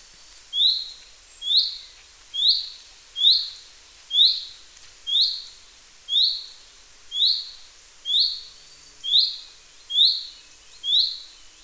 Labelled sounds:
Common Chiffchaff (Phylloscopus collybita)
- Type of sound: call